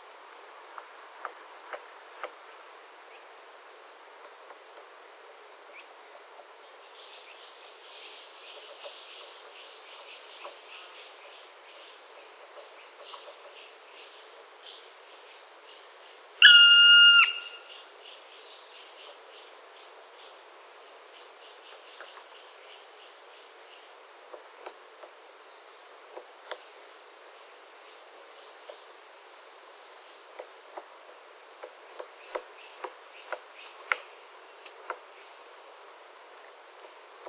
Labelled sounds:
Black Woodpecker (Dryocopus martius)
- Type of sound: call